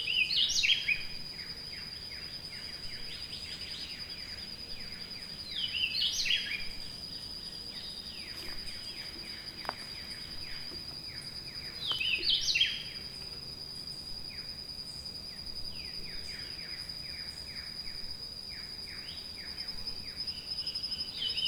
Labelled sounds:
Speckle-breasted Wren (Pheugopedius sclateri)